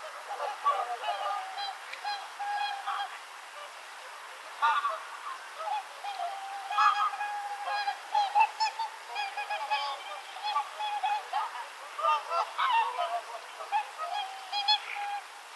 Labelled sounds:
Whooper Swan (Cygnus cygnus)